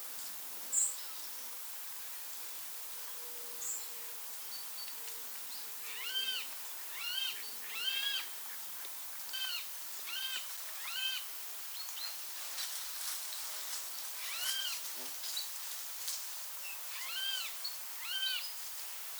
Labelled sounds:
Water Rail (Rallus aquaticus)
- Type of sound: call